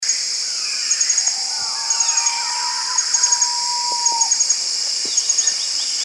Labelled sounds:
Papuan Pitta (Erythropitta macklotii)
- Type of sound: song
- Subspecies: macklotii
- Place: Saporkren, Waigeo Selatan, Kabupaten Raja Ampat, Papua Barat, Indonesia
- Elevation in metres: 200
- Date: 2016-09-28 07:30